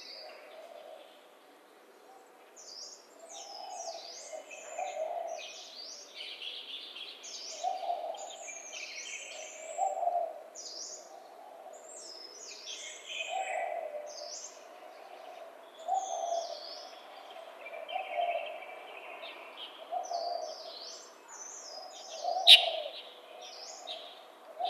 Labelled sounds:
Yellow-browed Warbler (Phylloscopus inornatus)